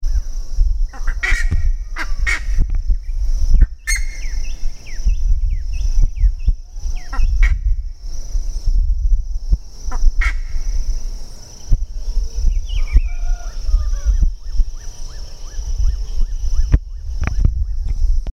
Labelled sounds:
Buff-necked Ibis (Theristicus caudatus)
- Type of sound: call
- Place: Iporá, State of Goiás, Brazil
- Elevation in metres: 650
- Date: 2012-03-02 6:48
- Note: Two specimens were recorded in Mauritia flexuosa L., at Fazenda Tamanduá. I thank Stella K. Moreira to the help during fieldwork